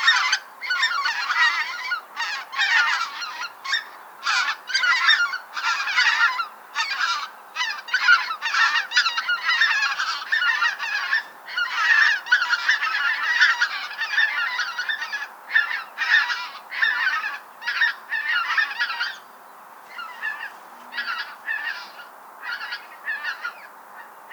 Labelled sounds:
Greater White-fronted Goose (Anser albifrons)